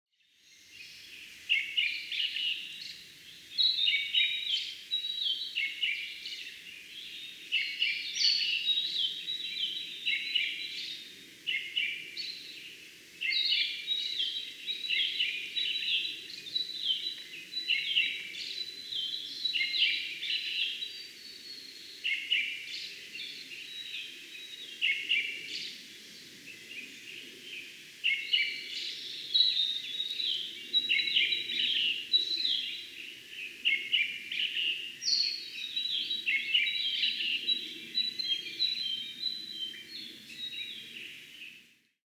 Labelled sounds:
Brown-headed Thrush (Turdus chrysolaus)
- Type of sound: song
- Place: Mount Fuji north side, Japan
- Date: 2015-05-19 18:00